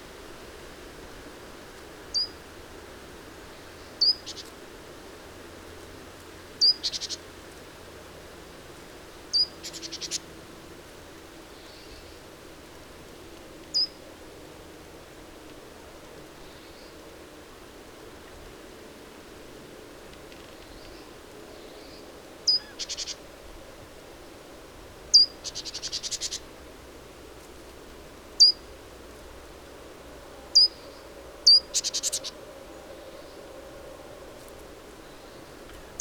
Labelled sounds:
Great Tit (Parus major)